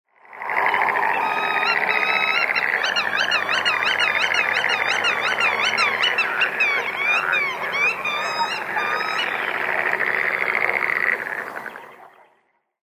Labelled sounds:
Black-tailed Godwit (Limosa limosa)
- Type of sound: flight call, nocturnal flight call, song
- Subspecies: limosa
- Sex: male
- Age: adult
- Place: Gmina Cyców, łęczyński, Lubelskie, Poland
- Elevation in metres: 170
- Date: 2020-05-01 02:00